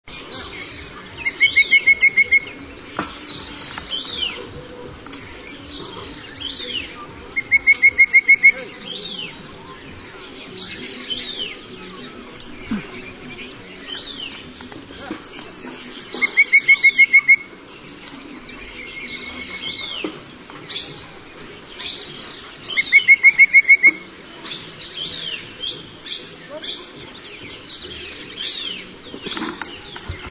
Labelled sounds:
Black-chinned Babbler (Cyanoderma pyrrhops)
- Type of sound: call
- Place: pangot uttrakand, India
- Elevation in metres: 2000
- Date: 2012-05-22